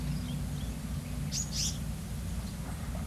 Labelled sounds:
Black-naped Monarch (Hypothymis azurea)
- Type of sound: call
- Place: Datong Village, Meilan District, Haikou, Hainan, China
- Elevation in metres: 10
- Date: 2022-11-26 10:51